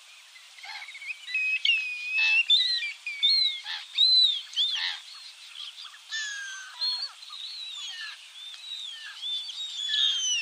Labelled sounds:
Grey Plover (Pluvialis squatarola)